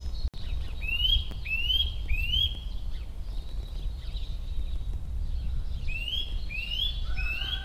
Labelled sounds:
Eurasian Nuthatch (Sitta europaea)
- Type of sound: song
- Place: Oder-Spree (near Storkow (Mark)), Brandenburg, Germany
- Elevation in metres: 40
- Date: 2014-03-11 09:10